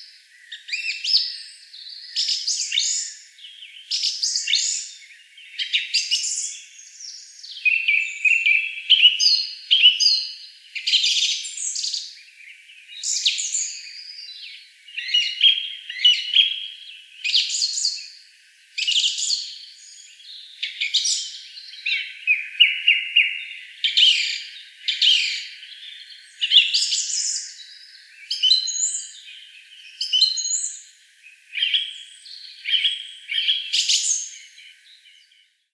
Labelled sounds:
Song Thrush (Turdus philomelos)
- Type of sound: song